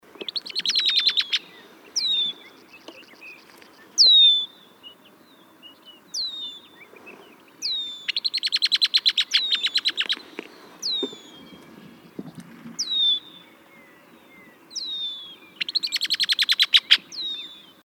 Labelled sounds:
Red-winged Blackbird (Agelaius phoeniceus)
- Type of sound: call
- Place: ONeil Rd creek with pond, Elko County, Nevada, United States
- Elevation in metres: 1900
- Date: 2019-06-13 06:51